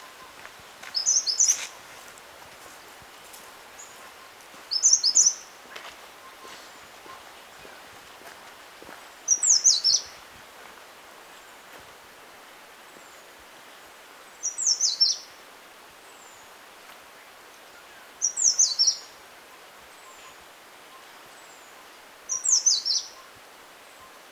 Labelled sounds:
Grey-hooded Warbler (Phylloscopus xanthoschistos)
- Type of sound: song
- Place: Lama Camp, India
- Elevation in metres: 2300
- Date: 2017-03-07 08:30